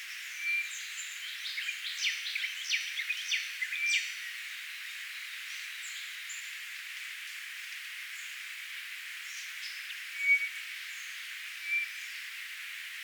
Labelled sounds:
Dark Batis (Batis crypta)
- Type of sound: call